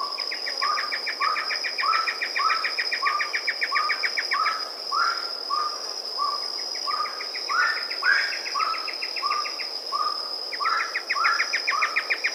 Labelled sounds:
Black-hooded Antwren (Formicivora erythronotos)
- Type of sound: song